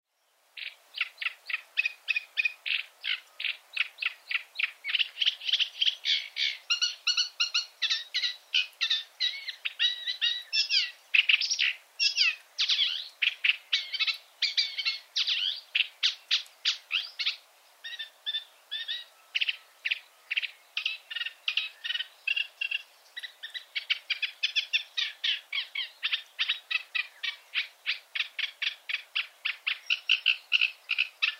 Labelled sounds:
Eurasian Reed Warbler (Acrocephalus scirpaceus)
- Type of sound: song
- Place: Buytenpark west, Zoetermeer, ZH, Netherlands
- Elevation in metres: -5
- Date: 2013-06-11 04:25